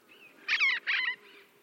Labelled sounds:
Yellow-eared Parrot (Ognorhynchus icterotis)
- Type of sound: call
- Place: RNN El Loro Orejiamarillo, Jardin, Antioquia, Colombia
- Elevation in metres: 2000
- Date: 2017-01-06 16:30